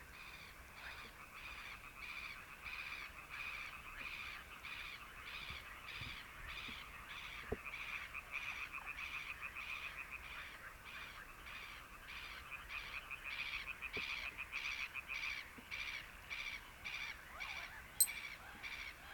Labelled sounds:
Black-headed Gull (Chroicocephalus ridibundus)
- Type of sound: call